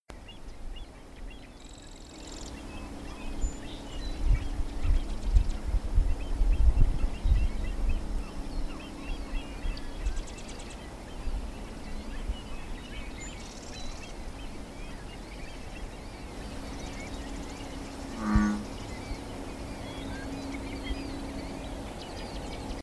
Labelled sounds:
Marsh Wren (Cistothorus palustris)
- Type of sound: song, american bullfrog
- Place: Sonny Bono Salton Sea NWR--Unit 1, Imperial County, California, United States
- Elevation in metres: -70
- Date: 2017-05-12 07:00